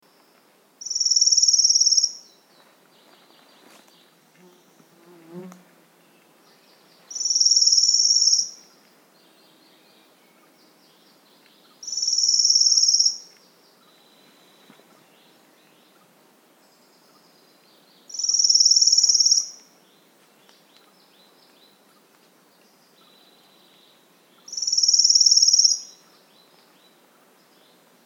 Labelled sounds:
Pale-legged Leaf Warbler (Phylloscopus tenellipes)
- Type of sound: song
- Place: Maoershan (nr Forest Research Station), Heilongjiang Province, China
- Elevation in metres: 360
- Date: 2012-07-13 05:35